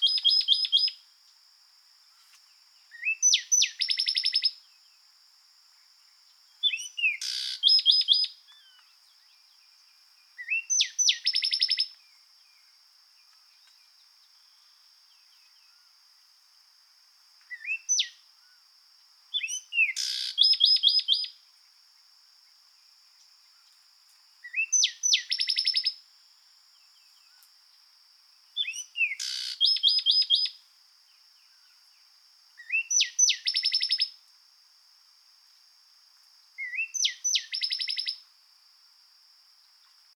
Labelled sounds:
Zapata Wren (Ferminia cerverai)
- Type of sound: song